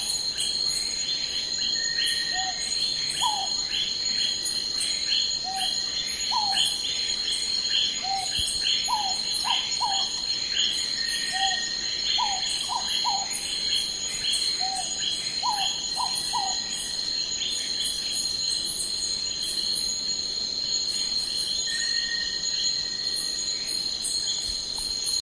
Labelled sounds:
Luzon Hawk-Owl (Ninox philippensis)
- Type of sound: song